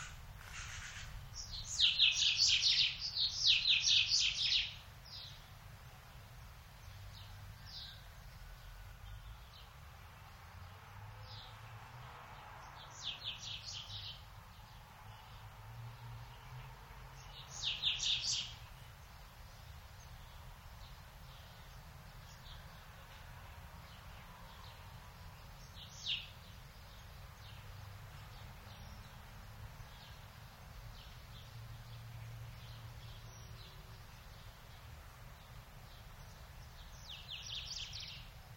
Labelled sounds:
House Bunting (Emberiza sahari)
- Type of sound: song